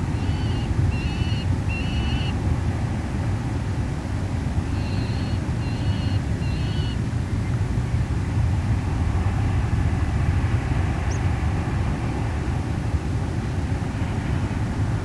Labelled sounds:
Peregrine Falcon (Falco peregrinus)
- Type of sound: flight call